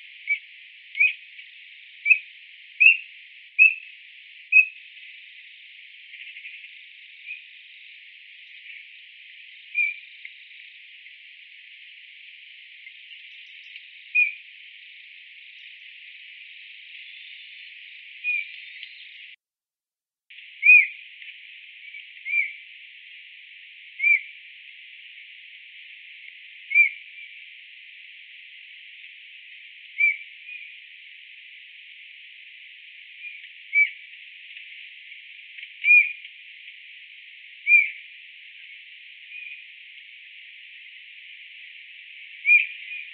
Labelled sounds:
Black-winged Kite (Elanus caeruleus)